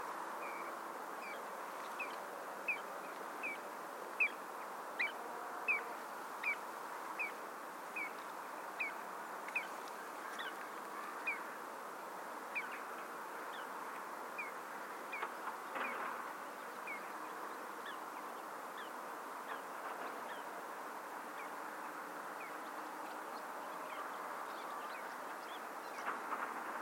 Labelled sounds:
Eurasian Dotterel (Charadrius morinellus)
- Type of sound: call, flight call
- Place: Kortrijk, West-Vlaanderen, Vlaanderen, Belgium
- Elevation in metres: 50
- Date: 2017-08-25 07:00